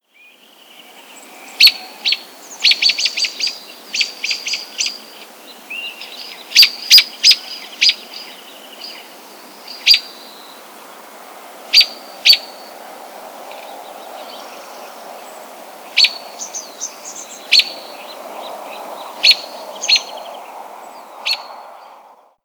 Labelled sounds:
American Robin (Turdus migratorius)
- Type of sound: call
- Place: San Mateo, San Mateo County, California, United States
- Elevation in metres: 100
- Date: 1995-05-21
- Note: These recordings from 1993 and 1995 were my first recordings. I was using a 12 inch wooden salad bowl as a parabola with a clip on microphone using a AIWA stereo recorder/player. I recently found the cassettes in the garage. Recorded in the morning